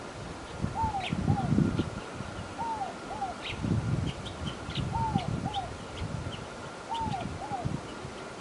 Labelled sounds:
Inca Dove (Columbina inca)
- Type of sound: song
- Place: Michoacán, Mexico
- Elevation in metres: 2000
- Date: 2013-05-04 10:09
- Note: Amplificado 6.9 db